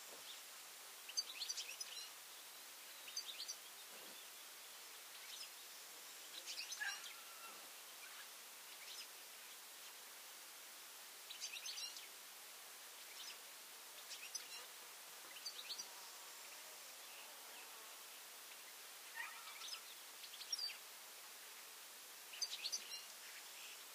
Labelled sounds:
European Goldfinch (Carduelis carduelis)